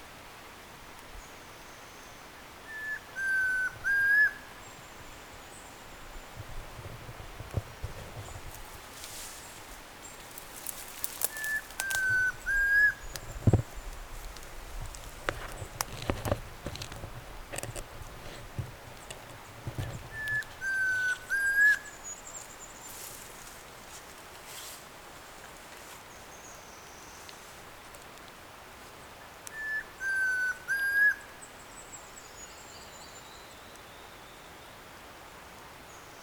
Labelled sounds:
Chestnut-crowned Antpitta (Grallaria ruficapilla)
- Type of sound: song